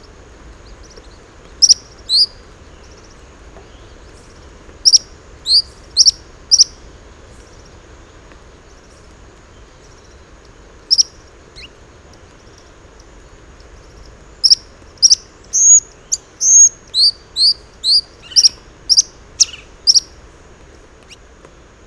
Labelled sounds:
Scaly-breasted Hummingbird (Phaeochroa cuvierii)
- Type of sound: song